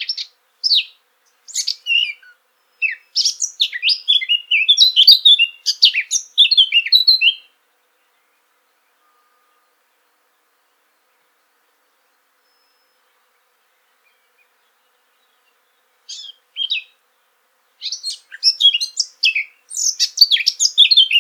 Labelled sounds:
Eurasian Blackcap (Sylvia atricapilla)
- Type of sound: song